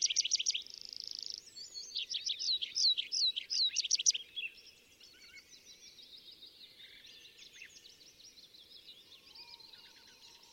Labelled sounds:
Tree Pipit (Anthus trivialis)
- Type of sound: song